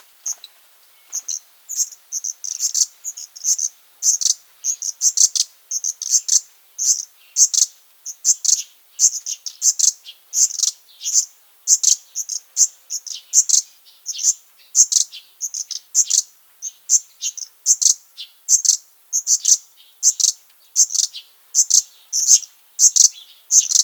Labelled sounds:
Black Redstart (Phoenicurus ochruros)